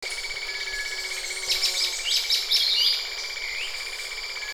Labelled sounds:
Chestnut-winged Hookbill (Ancistrops strigilatus)
- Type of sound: song
- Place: Manoel Urbano, State of Acre, Brazil
- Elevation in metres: 240
- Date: 2017-07-23 07:00
- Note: FCF 2691